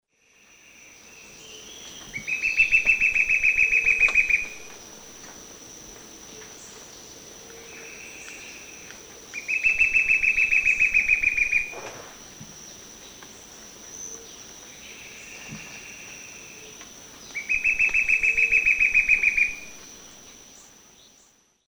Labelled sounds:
Western Fire-eye (Pyriglena maura)
- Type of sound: song
- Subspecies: pacifica
- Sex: male
- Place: Los Ríos: 'Río Palenque Science Center', Ecuador
- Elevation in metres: 300